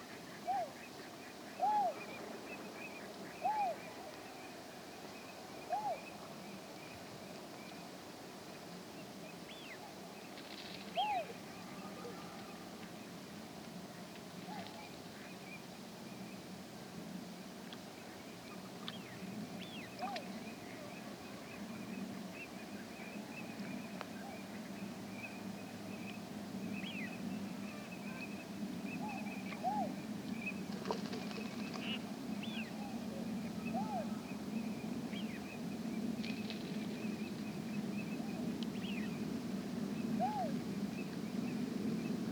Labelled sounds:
Tundra Swan (Cygnus columbianus)
- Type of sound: nocturnal flight call
- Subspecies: bewickii
- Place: Radonvilliers, Aube, Grand Est, France
- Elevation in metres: 140
- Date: 2022-01-01 00:30